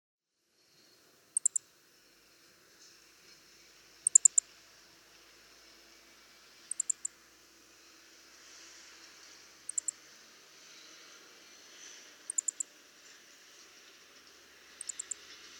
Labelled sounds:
Meadow Bunting (Emberiza cioides)